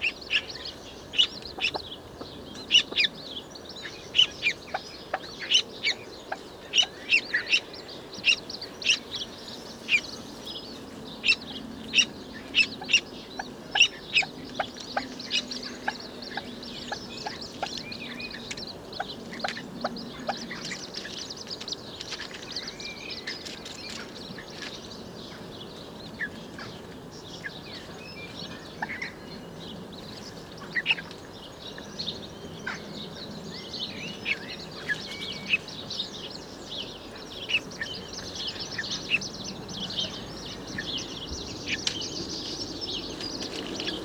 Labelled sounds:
Common Moorhen (Gallinula chloropus)
- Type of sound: call
- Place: Great Britain (near Saint Mellons), Cardiff, Wales, United Kingdom
- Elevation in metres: 10
- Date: 2023-06-17 14:20